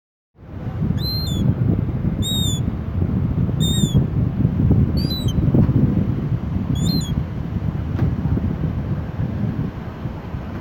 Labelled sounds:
Dolphin Gull (Leucophaeus scoresbii)
- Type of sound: begging call
- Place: Ushuaia port, Ushuaia, Tierra del Fuego, Argentina
- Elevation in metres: 10
- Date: 2016-03-26 14:00